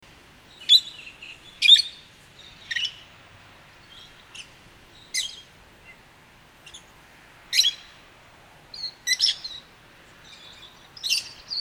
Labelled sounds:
Rosy-faced Lovebird (Agapornis roseicollis)
- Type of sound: call
- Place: Encanto Park, Phoenix, Maricopa Co., Arizona, United States
- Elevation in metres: 340
- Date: 2014-08-28 09:50
- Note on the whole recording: natural vocalization; calls from a pair of birds perched mostly hidden near the top of a large palm in an open park